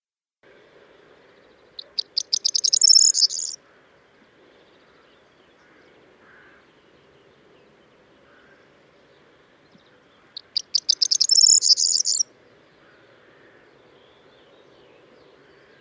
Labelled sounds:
Corn Bunting (Emberiza calandra)
- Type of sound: song
- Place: Stawy Milickie (Milicz ponds), Milicz, Silesia, Poland
- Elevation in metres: 110
- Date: 2008-06-22 12:28